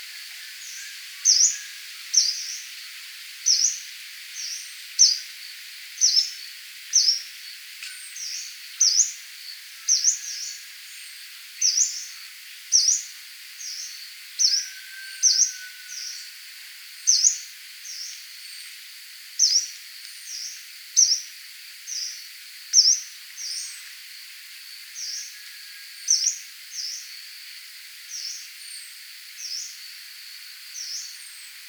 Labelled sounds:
Yellow-browed Warbler (Phylloscopus inornatus)
- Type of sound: call
- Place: Zhanjiang Shi, Guangdong Sheng, China
- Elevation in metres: 30
- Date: 2018-11-27 11:30